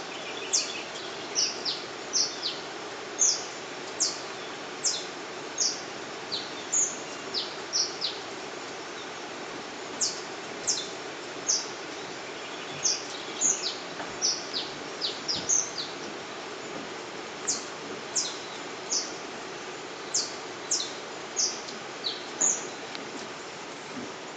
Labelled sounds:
Saffron Finch (Sicalis flaveola)
- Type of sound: song